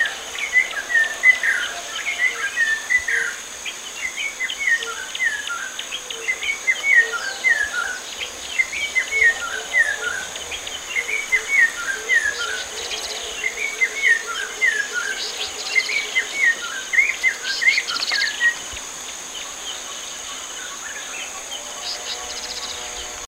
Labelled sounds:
Snowy-crowned Robin-Chat (Cossypha niveicapilla)
- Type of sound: song